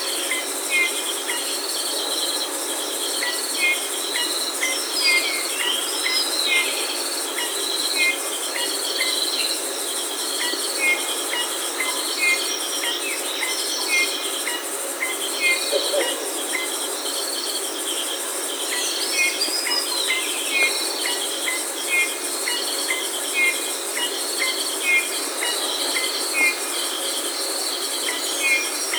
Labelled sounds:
Crested Drongo (Dicrurus forficatus)
- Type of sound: song